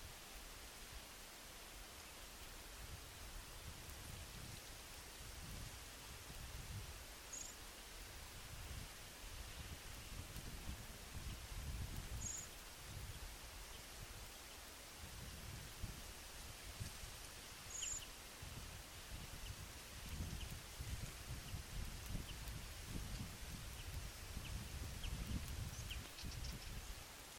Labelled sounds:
Common Blackbird (Turdus merula)
- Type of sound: call